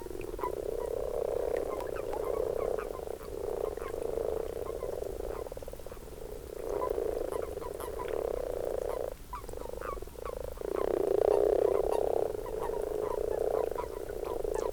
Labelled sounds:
Common Frog (Rana temporaria)
- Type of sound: advertisement call